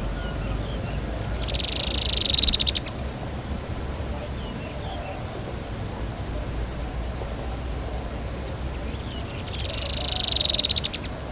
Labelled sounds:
Rusty-vented Canastero (Asthenes dorbignyi)